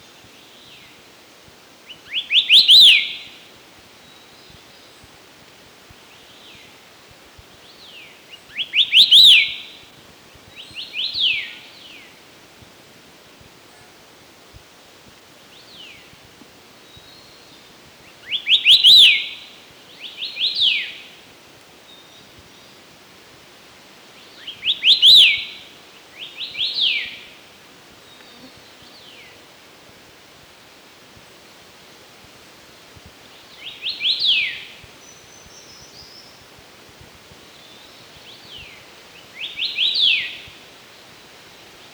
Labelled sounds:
White-eared Sibia (Heterophasia auricularis)
- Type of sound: song
- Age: adult
- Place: Lugu Township, Nantou County, Taiwan
- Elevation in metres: 1300
- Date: 1984-07-13 13:00
- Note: Open forest high above the village